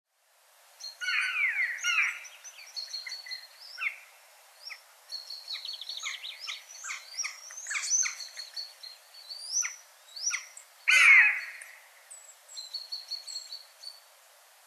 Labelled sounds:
Common Buzzard (Buteo buteo)
- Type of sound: call
- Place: Kose vald, Harjumaa, Estonia
- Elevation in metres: 80
- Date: 2017-04-09 09:46